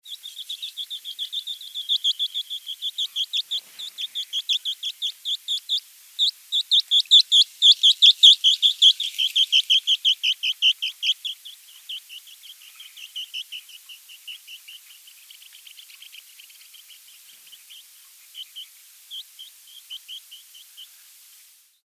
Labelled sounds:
Creamy-rumped Miner (Geositta isabellina)
- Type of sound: song
- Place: Farallones, Region Metropolitana, Chile
- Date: 1999-10-30